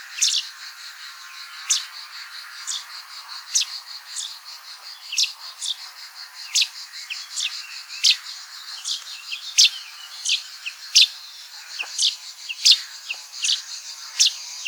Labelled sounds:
Common Chaffinch (Fringilla coelebs)